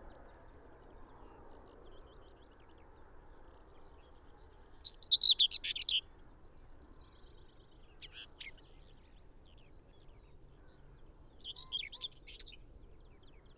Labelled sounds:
Common Whitethroat (Curruca communis)